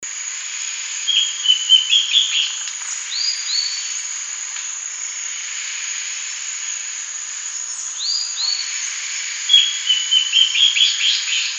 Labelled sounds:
Guianan Warbling Antbird (Hypocnemis cantator)
- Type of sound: song
- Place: access rd to Brownsweg summit and HQ, Brokopondo District, Suriname
- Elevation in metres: 460
- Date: 2019-08-06 06:53